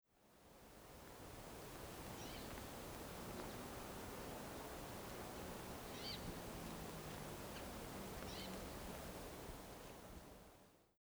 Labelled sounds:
Brambling (Fringilla montifringilla)
- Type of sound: call, flight call, social call
- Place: Naturpark Stromberg-Heuchelberg, Baden-Württemberg, Germany
- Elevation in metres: 400
- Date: 2015-12-12